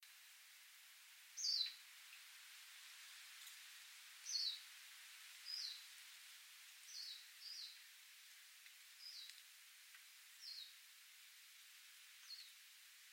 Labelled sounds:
Warbling White-eye (Zosterops japonicus)
- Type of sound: call
- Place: Honolulu, Honolulu County, Hawaii, United States
- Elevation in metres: 360
- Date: 2014-12-07 10:00